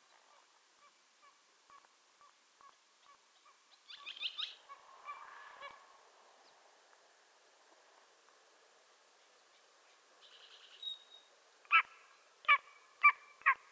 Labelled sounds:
Pied-billed Grebe (Podilymbus podiceps)
- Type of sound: alarm call